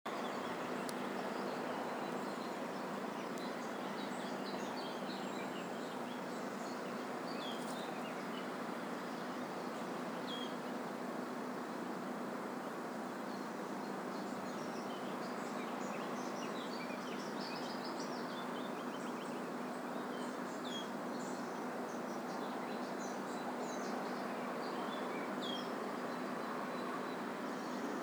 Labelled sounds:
Wood Warbler (Phylloscopus sibilatrix)
- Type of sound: call
- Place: Vallès Oriental (near Martorelles), Barcelona, Catalunya, Spain
- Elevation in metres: 60
- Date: 2021-04-08 10:30